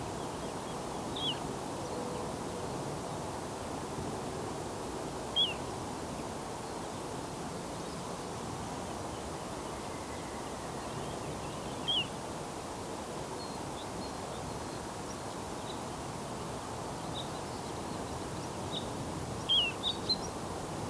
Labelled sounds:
Little Ringed Plover (Charadrius dubius)
- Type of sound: flight call
- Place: Leusden, Leusden, Utrecht, Netherlands
- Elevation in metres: 10
- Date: 2020-03-27 07:15
- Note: telpost Hazewater